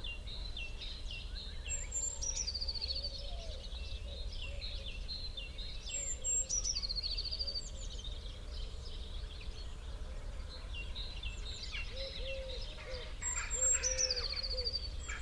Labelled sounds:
Eurasian Blue Tit (Cyanistes caeruleus)
- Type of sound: call